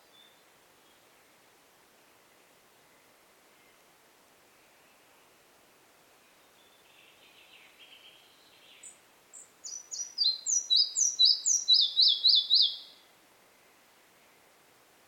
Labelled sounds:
Red-breasted Flycatcher (Ficedula parva)
- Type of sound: song